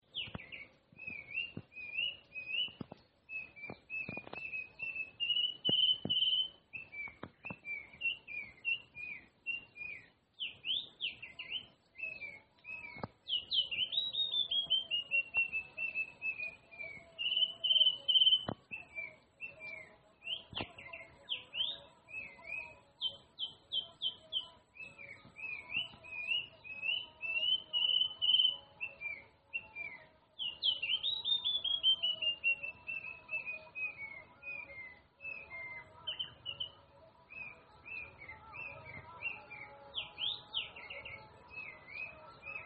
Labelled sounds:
Bearded Scrub Robin (Cercotrichas quadrivirgata)
- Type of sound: song
- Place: Pugu Hills Nature Forest, Tanzania
- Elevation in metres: 200
- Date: 2024-04-10 13:29